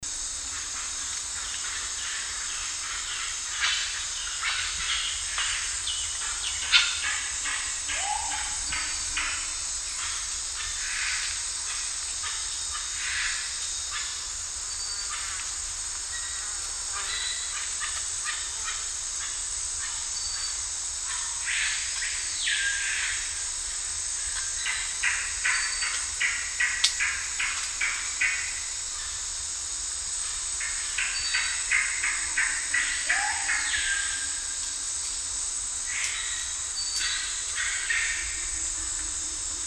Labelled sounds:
Grey-winged Trumpeter (Psophia crepitans)
- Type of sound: call
- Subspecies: crepitans
- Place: Fredberg proper approach trail, Sipaliwini, Suriname
- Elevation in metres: 130
- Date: 2019-07-28 16:16
- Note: No direct line of sight, birds when recorded behind a hill